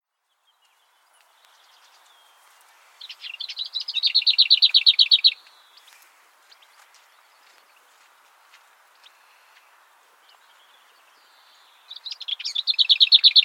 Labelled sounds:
Lesser Whitethroat (Curruca curruca)
- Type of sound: song
- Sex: male
- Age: adult
- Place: Tanholt Gravel Pits near Peterborough, England, United Kingdom
- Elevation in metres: 10
- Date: 2020-05-02 10:36
- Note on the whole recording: Bird singing in roadside hedge in agricultural area on urban fringe, adjacent to worked out and landscaped gravel workings. The bird was singing on the far side of the hedge, so within a few metres. High pass filter applied